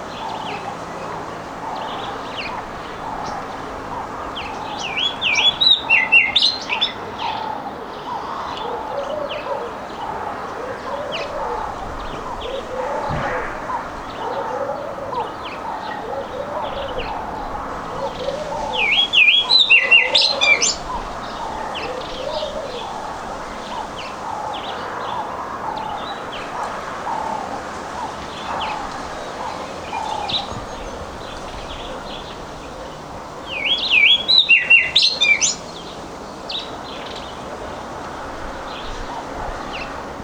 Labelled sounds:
Karoo Thrush (Turdus smithi)
- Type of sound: song